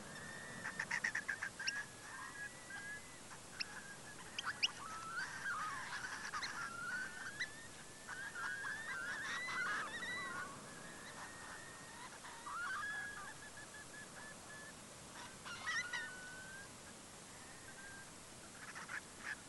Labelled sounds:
Eurasian Whimbrel (Numenius phaeopus)
- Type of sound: chatter